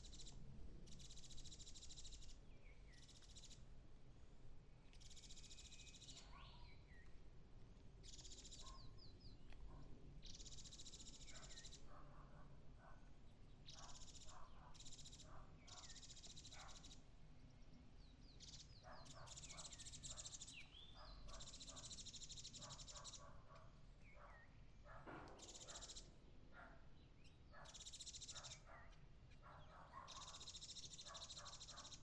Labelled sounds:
Vinous-throated Parrotbill (Sinosuthora webbiana)
- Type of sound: call